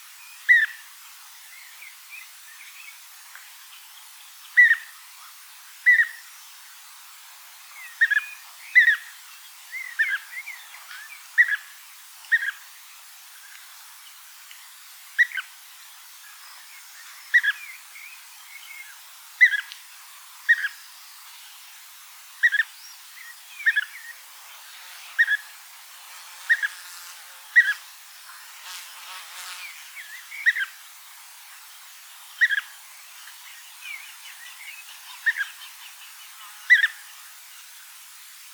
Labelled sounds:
European Bee-eater (Merops apiaster)
- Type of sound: call